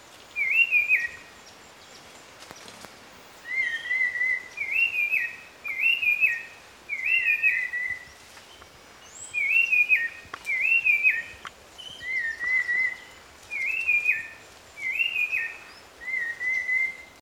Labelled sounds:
White-breasted Wood Wren (Henicorhina leucosticta)
- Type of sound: song